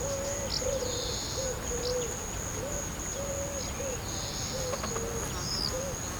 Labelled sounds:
Common Wood Pigeon (Columba palumbus)
- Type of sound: song
- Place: Mata Nacional das Dunas de Vila Real de Santo António (near Vila Real de Santo António), Vila Real de Santo António, Faro, Portugal
- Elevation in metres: 0
- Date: 2019-06-28 11:16